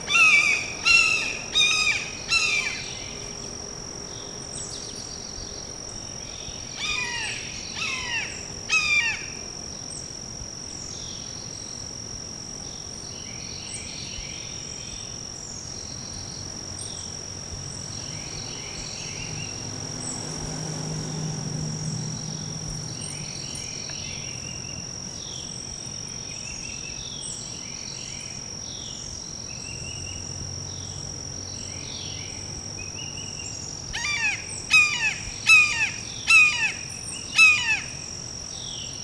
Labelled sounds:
Red-shouldered Hawk (Buteo lineatus)
- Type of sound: call